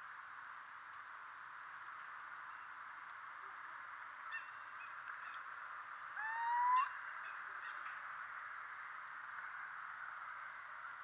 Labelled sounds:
Little Owl (Athene noctua)
- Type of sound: song